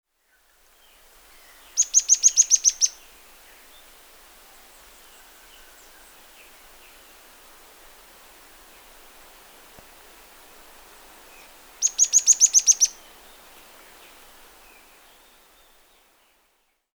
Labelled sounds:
Streaked Xenops (Xenops rutilans)
- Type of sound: canto
- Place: Campina do Bananal - parada carro, Brazil
- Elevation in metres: 1080
- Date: 2019-08-28 09:15
- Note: Imitação de Glaucidium